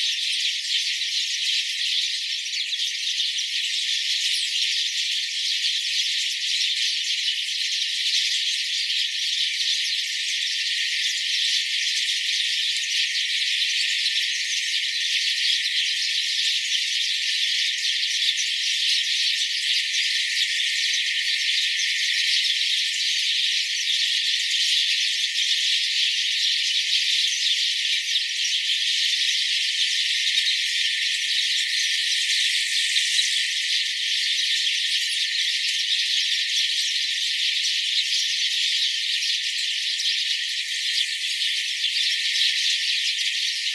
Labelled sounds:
Eurasian Tree Sparrow (Passer montanus)